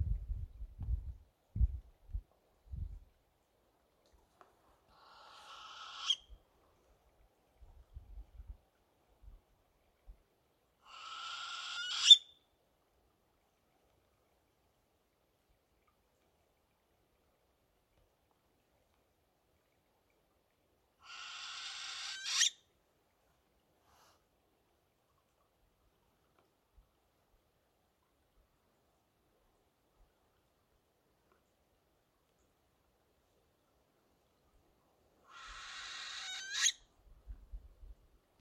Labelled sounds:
Northern Hawk-Owl (Surnia ulula)
- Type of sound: alarm call, call
- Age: juvenile
- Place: Grövelsjön Lövåsen, Sweden
- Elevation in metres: 800
- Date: 2021-06-12 13:00
- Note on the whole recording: Starts 30 sec into the recording